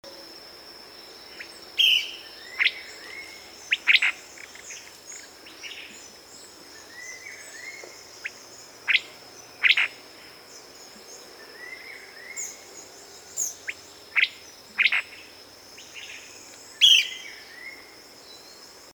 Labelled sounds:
Scalloped Woodcreeper (Lepidocolaptes falcinellus)
- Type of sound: call
- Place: Santa Catarina; near Urubici, Brazil
- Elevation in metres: 850
- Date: 2002-11-28 08:32
- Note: Beside SC-430 main road - edge of humid sub-montane forest with much bamboo